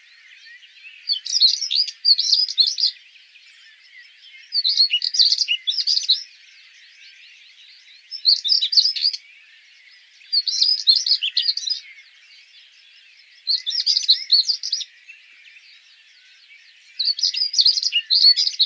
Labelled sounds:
African Stonechat (Saxicola torquatus)
- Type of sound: song
- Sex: male
- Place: Philippeville, Namur, Wallonie, Belgium
- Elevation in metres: 180
- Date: 2021-06-08 05:00